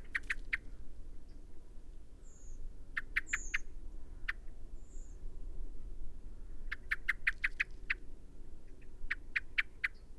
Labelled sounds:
Common Blackbird (Turdus merula)
- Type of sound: call